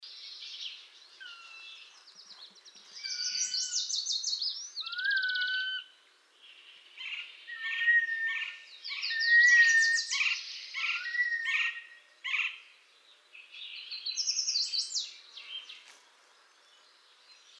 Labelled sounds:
Grey Hawk (Buteo plagiatus)
- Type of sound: subsong?
- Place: San Bernardino National Wildlife Refuge, Cochise County, Arizona, United States
- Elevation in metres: 1100
- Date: 2015-05-10 08:42